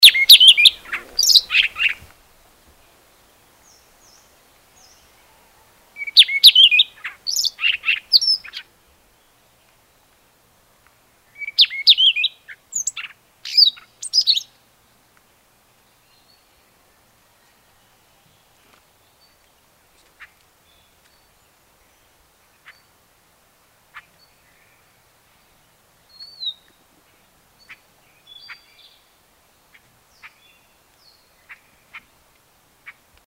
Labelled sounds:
Siberian Rubythroat (Calliope calliope)
- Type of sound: song
- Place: Nameri Eco Camp Road, Potasali, Assam, India
- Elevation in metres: 90
- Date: 2012-11-27 12:30
- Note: bird singing from thick brushy habitat on sandy soil near the river after playback of XC117085, seen briefly and not well, first thought it might be White-tailed but that's not reported from here and song is more similar to Siberian. Any thoughts welcome